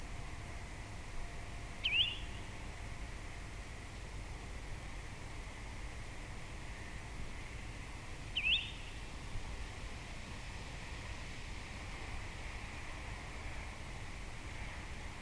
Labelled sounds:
Spotted Redshank (Tringa erythropus)
- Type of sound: nocturnal flight call
- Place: Arrondissement d'Orléans (near Chécy), Loiret, Centre-Val de Loire, France
- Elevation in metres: 110
- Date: 2022-05-05 20:56